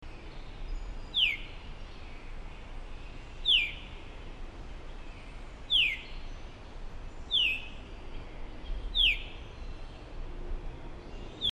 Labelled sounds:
Veery (Catharus fuscescens)
- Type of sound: call
- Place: Wissahickon Creek, Philadelphia, PA, United States
- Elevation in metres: 50
- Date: 2010-06-08